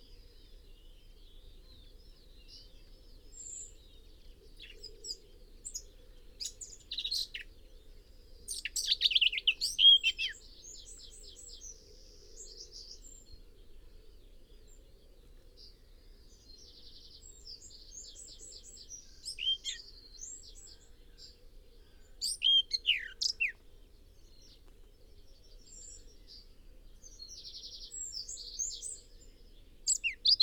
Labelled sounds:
Eurasian Blackcap (Sylvia atricapilla)
- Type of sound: song